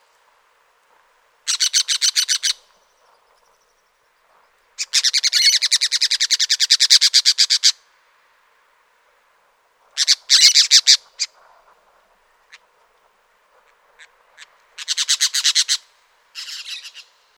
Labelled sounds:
Orange-chinned Parakeet (Brotogeris jugularis)
- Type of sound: call